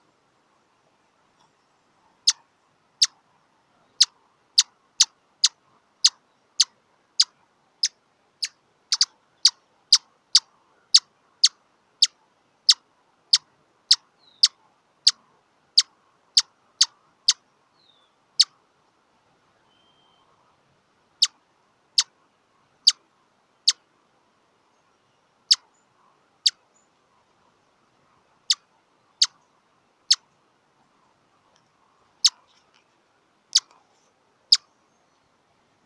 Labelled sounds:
White-vented Plumeleteer (Chalybura buffonii)
- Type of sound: song